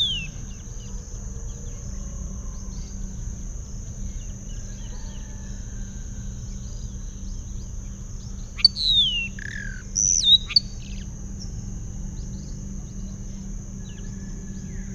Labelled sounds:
Black Catbird (Melanoptila glabrirostris)
- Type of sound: song